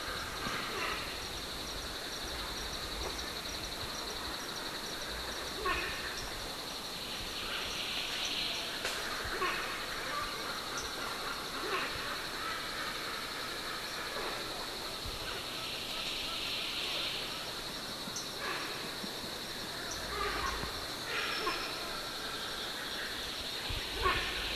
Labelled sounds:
Tanzanian Illadopsis (Illadopsis distans)